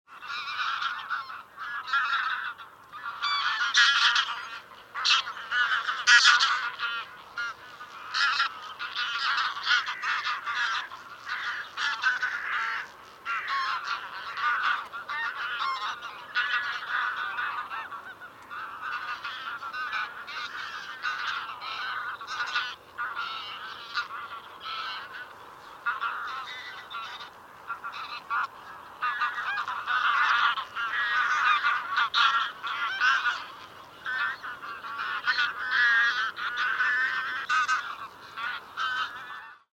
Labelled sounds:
Greylag Goose (Anser anser)
- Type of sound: call
- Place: Saeftinghe, Zeeland, Netherlands
- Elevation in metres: 0
- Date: 2020-11-28 09:30
- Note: Calls of a large (single species) group in a field